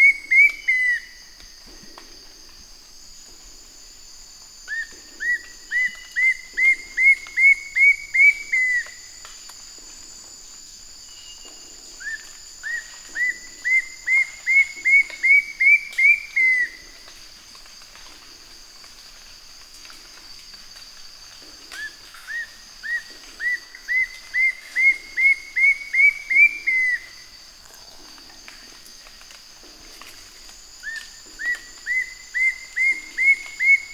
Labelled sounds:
Citron-bellied Attila (Attila citriniventris)
- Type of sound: song